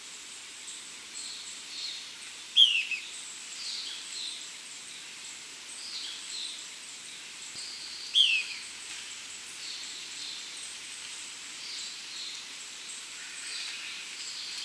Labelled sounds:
Euler's Flycatcher (Lathrotriccus euleri)
- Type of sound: call